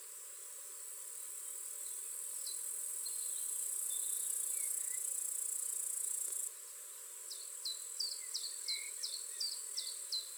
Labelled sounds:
Common Chiffchaff (Phylloscopus collybita)